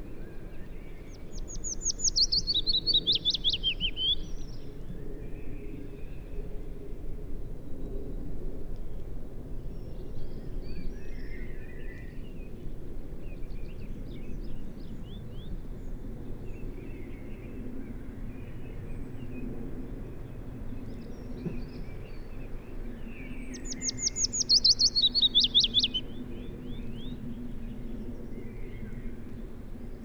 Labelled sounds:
Willow Warbler (Phylloscopus trochilus)
- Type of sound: song